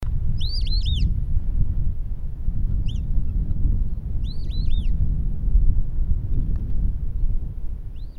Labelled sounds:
White-faced Whistling Duck (Dendrocygna viduata)
- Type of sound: song
- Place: Amboseli, Kajiado County, Kenya
- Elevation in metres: 1100
- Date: 2017-12-26 11:30